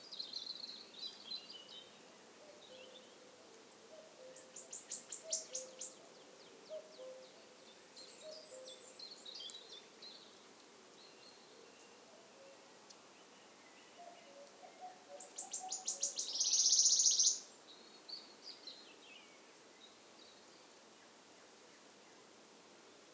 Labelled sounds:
Wood Warbler (Phylloscopus sibilatrix)
- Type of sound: song